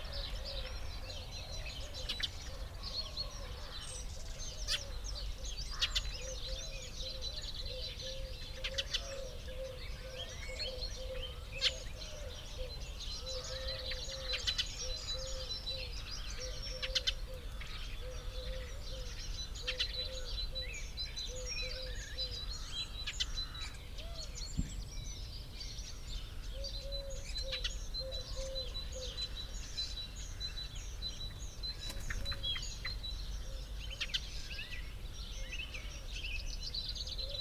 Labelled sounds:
Eurasian Tree Sparrow (Passer montanus)